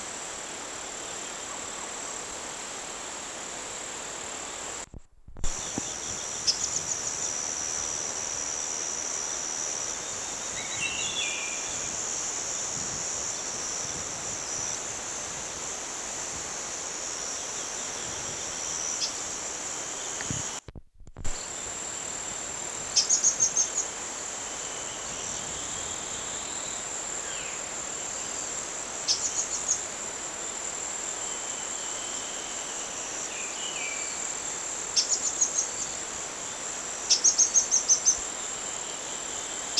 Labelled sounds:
Cryptic Warbler (Cryptosylvicola randrianasoloi)
- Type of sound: song